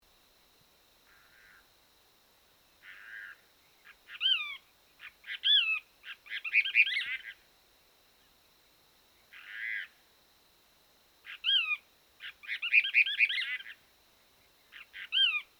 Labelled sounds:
Cassin's Kingbird (Tyrannus vociferans)
- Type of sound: dawn song, song
- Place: Patagonia, Santa Cruz County, Arizona, United States
- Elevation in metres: 1400
- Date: 2019-08-03 05:00
- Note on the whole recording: About 15m away in a lone tree within a vast grassland